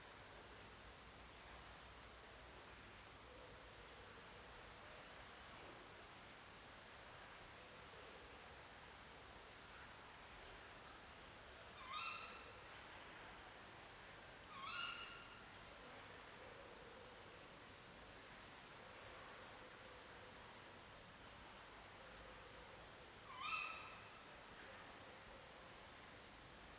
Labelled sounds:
Tawny Owl (Strix aluco)